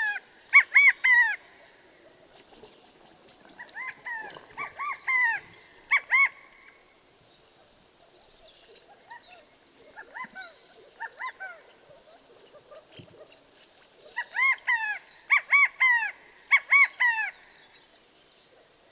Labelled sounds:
California Quail (Callipepla californica)